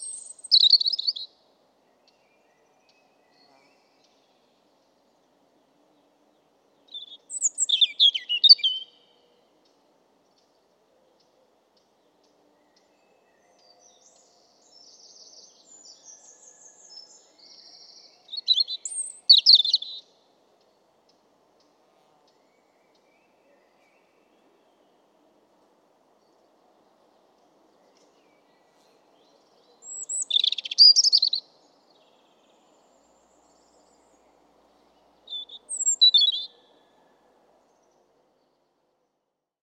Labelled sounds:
European Robin (Erithacus rubecula)
- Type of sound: song